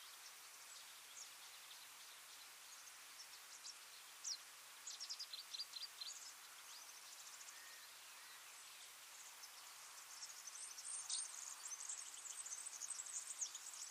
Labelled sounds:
European Serin (Serinus serinus)